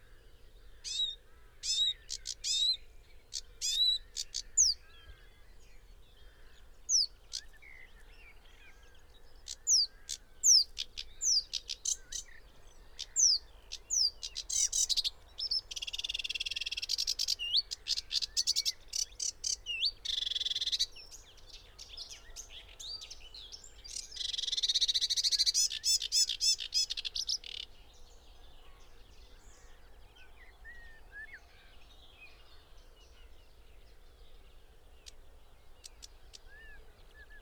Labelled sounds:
Sedge Warbler (Acrocephalus schoenobaenus)
- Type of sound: song